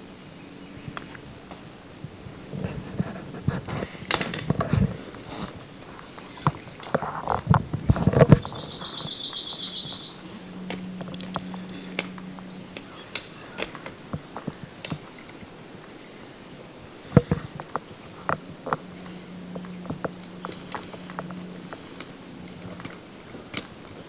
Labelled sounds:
Pine Warbler (Setophaga pinus)
- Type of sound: song